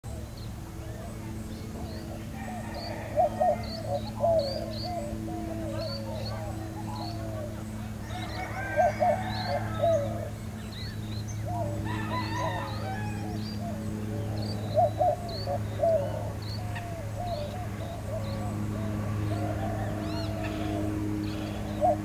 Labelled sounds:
Least Sandpiper (Calidris minutilla)
- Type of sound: call
- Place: Chomes, Puntarenas, Costa Rica
- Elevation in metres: 0
- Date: 2017-01-24 06:00